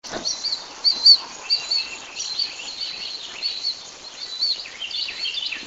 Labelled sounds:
Killdeer (Charadrius vociferus)
- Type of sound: song
- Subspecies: vociferus
- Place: Concord Park, Knoxville, Tennessee, United States
- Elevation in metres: 100
- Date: 2008-05-03
- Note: Song from a bird circling the open ball fields where they have nested before